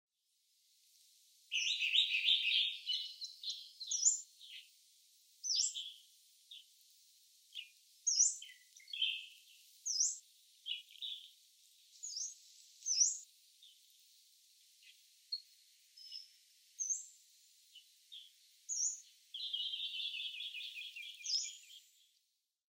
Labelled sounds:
Yellow-browed Warbler (Phylloscopus inornatus)
- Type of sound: call
- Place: Cape Nanhui, China
- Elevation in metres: 0
- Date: 2020-05-03 12:00